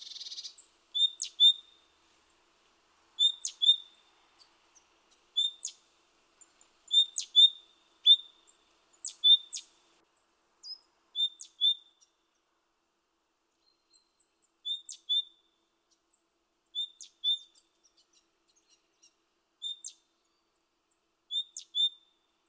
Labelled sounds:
Great Tit (Parus major)
- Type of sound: call